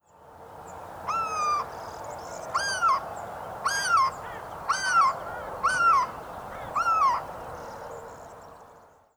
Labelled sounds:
Great Spotted Cuckoo (Clamator glandarius)
- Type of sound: song
- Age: adult
- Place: León (near Chozas de Abajo), León, Castile and León, Spain
- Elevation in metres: 900
- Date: 2024-02-15 10:32